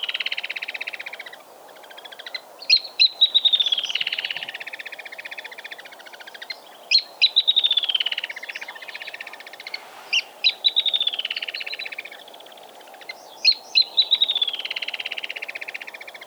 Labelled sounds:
Creamy-crested Spinetail (Cranioleuca albicapilla)
- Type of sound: song